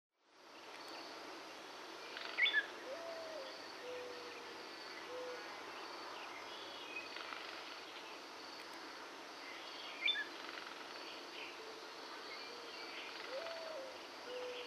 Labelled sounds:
Northern Cardinal (Cardinalis cardinalis)
- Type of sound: song
- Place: Sugarloaf Key, Monroe County, Florida, United States
- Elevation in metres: 0
- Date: 2014-05-23 07:21